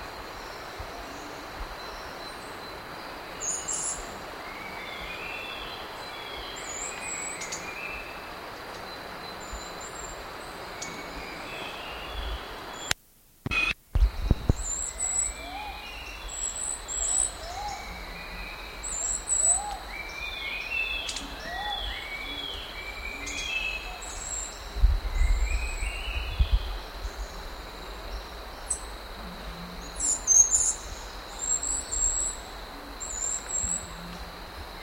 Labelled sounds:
Rufous-throated Flycatcher (Ficedula rufigula)
- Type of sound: song